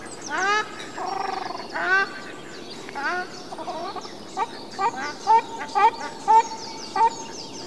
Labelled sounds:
Ruddy Shelduck (Tadorna ferruginea)
- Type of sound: call
- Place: Urdenbacher Kämpen, Düsseldorf, Nordrhein-Westfalen, Germany
- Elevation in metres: 40
- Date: 2022-04-28 08:45